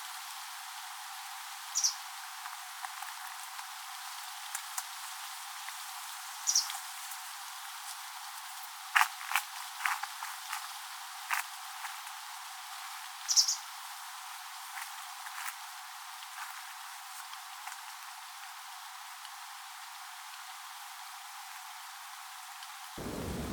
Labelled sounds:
White Wagtail (Motacilla alba)
- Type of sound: call